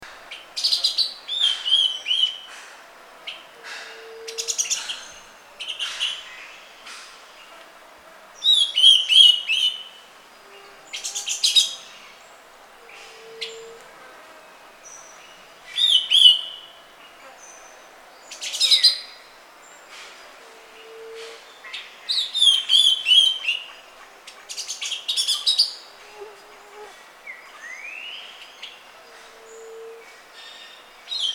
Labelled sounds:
Red-crowned Ant Tanager (Habia rubica)
- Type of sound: song
- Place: La Bajada, San Blas, Nayarit, Mexico
- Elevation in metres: 280
- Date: 2015-04-08 09:36
- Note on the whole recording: Same bird as XC351599